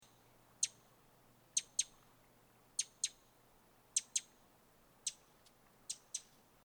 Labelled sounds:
Pacific Wren (Troglodytes pacificus)
- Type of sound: call
- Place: Indian Painted Rocks, Little Spokane River Natural Area, Washington, United States
- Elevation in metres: 700
- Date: 2013-12-31 13:16
- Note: Bird is agitated from my pishing it. Recording not modified